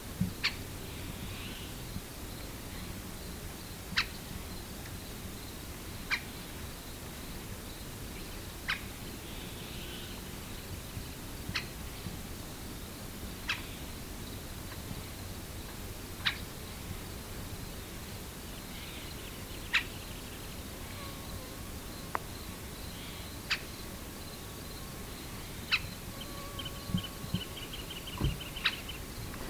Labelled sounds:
California Thrasher (Toxostoma redivivum)
- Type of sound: call